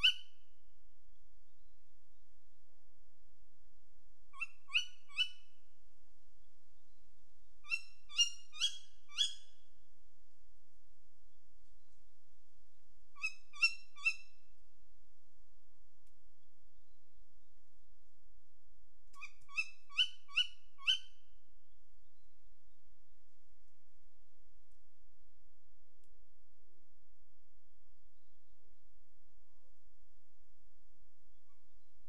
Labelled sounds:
Tawny Owl (Strix aluco)
- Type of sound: call